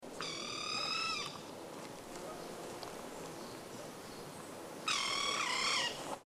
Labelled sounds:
Boat-billed Flycatcher (Megarynchus pitangua)
- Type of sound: song
- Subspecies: mexicanus
- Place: Paraiso Azul, Guatemala
- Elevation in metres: 1800
- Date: 2010-11-25 10:00
- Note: Evergreen forest. Filtered below 400 Hz